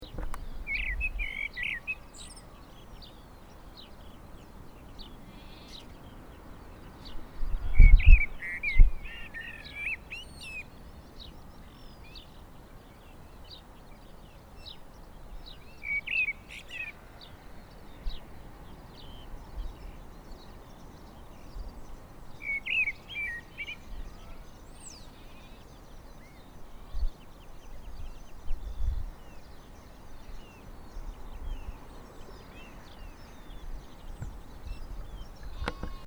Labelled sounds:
Common Blackbird (Turdus merula)
- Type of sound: song
- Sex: male
- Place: Virkie, Shetland Islands, Scotland, United Kingdom
- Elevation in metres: 30
- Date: 2019-05-17 05:00
- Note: Bird singing from rooftop